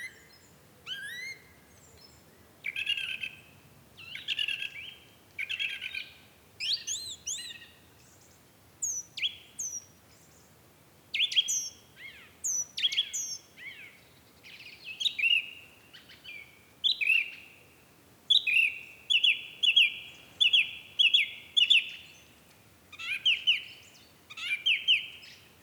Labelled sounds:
Song Thrush (Turdus philomelos)
- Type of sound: song